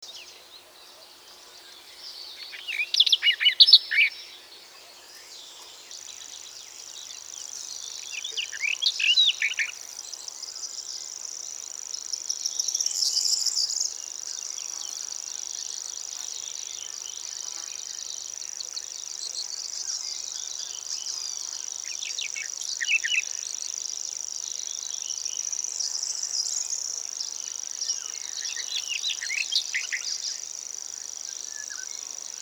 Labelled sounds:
Barred Warbler (Curruca nisoria)
- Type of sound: song
- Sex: male
- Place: Miłowo, Powiat goleniowski, Zachodniopomorskie, Poland
- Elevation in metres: 0
- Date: 2018-05-22 10:00